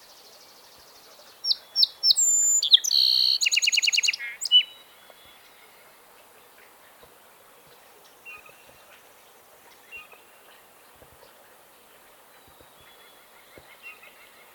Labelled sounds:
Song Sparrow (Melospiza melodia)
- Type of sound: song
- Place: Bear Head Lake State Park, St. Louis, Minnesota, United States
- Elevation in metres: 460
- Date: 2011-05-15 06:57